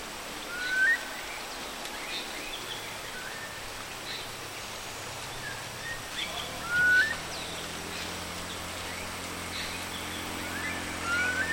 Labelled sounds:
Sulawesi Hawk-Eagle (Nisaetus lanceolatus)
- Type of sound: call
- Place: Lolayan, Bolaang Mongondow, North Sulawesi, Indonesia
- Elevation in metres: 300
- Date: 2013-09-23 11:00